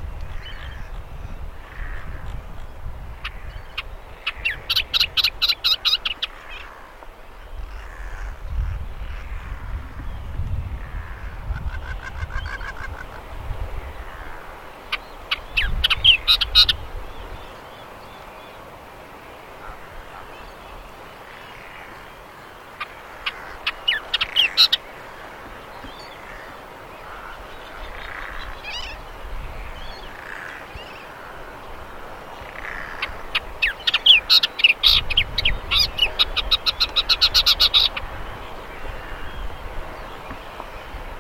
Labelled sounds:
Millerbird (Acrocephalus familiaris)
- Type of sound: song